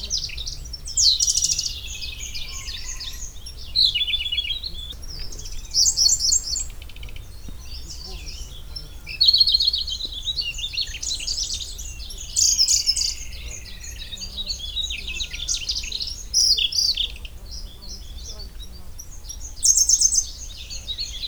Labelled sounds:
Siberian Blue Robin (Larvivora cyane)
- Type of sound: song